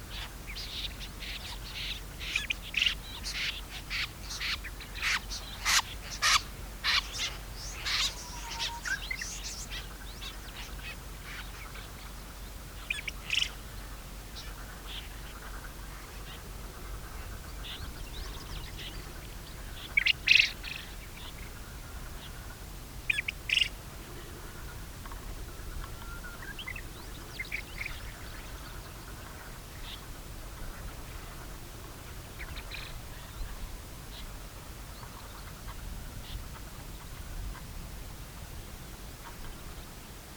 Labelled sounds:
Japanese Quail (Coturnix japonica)
- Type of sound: song